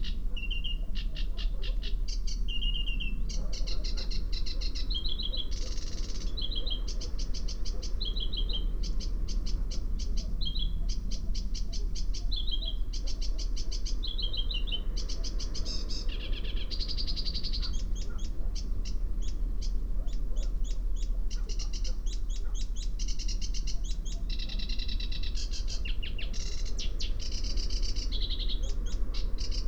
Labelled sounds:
Sedge Warbler (Acrocephalus schoenobaenus)
- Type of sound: song